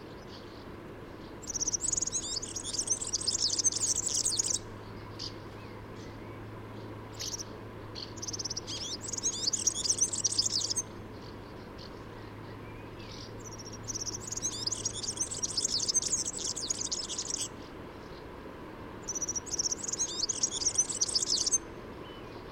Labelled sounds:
European Serin (Serinus serinus)